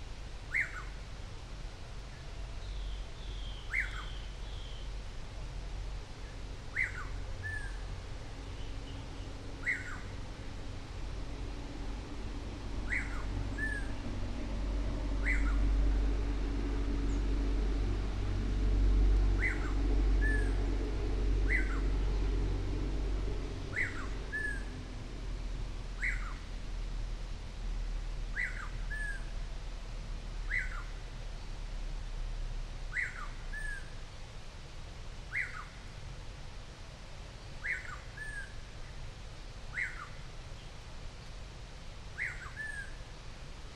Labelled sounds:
Black-streaked Scimitar Babbler (Erythrogenys gravivox)
- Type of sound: song